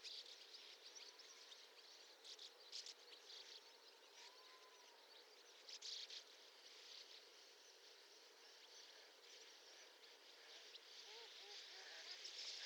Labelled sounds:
Sand Martin (Riparia riparia)
- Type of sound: flight call